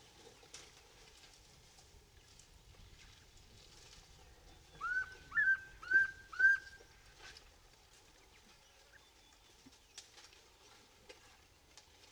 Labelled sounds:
Common Scimitarbill (Rhinopomastus cyanomelas)
- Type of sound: call